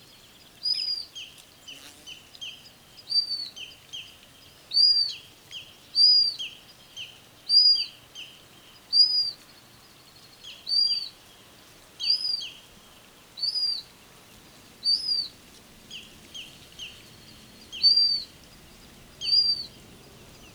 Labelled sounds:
Short-billed Gull (Larus brachyrhynchus)
- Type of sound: begging call